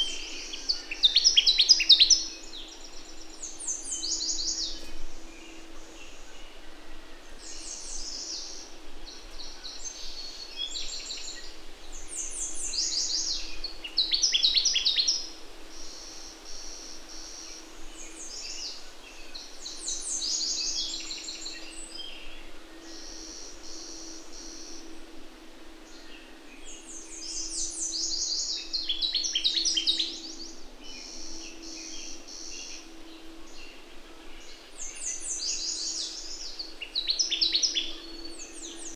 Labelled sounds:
Connecticut Warbler (Oporornis agilis)
- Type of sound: song